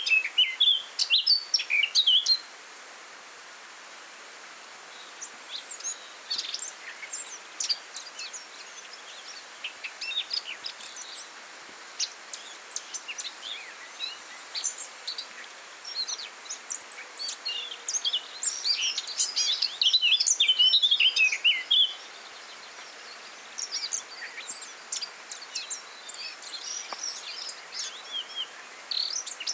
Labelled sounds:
Eurasian Blackcap (Sylvia atricapilla)
- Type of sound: song